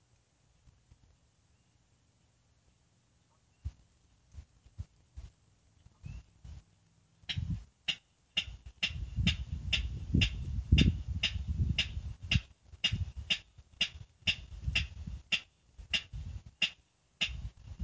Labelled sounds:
King Rail (Rallus elegans)
- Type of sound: call